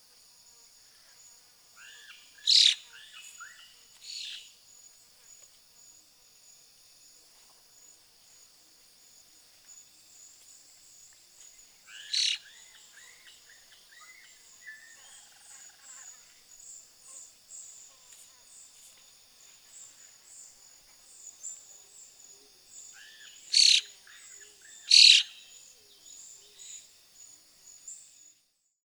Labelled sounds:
Slaty Cuckooshrike (Coracina schistacea)
- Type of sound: call